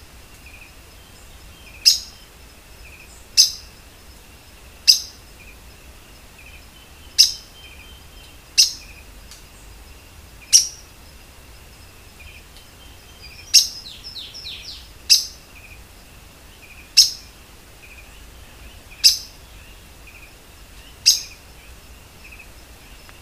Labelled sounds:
Rufous-breasted Leaftosser (Sclerurus scansor)